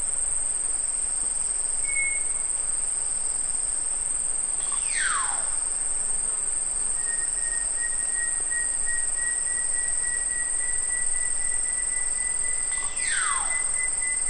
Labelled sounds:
Casqued Oropendola (Cacicus oseryi)
- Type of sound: song